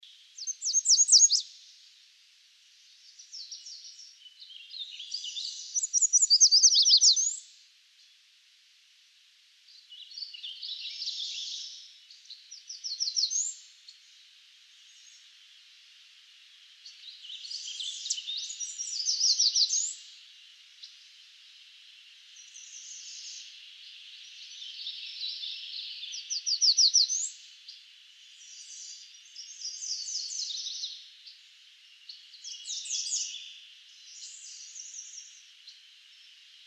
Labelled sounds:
American Redstart (Setophaga ruticilla)
- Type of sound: song
- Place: Tupper Road 201, Peace River, British Columbia, Canada
- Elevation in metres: 900
- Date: 2014-06-14 07:20